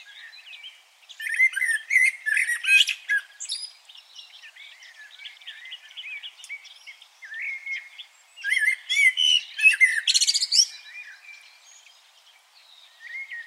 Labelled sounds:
Common Blackbird (Turdus merula)
- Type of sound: song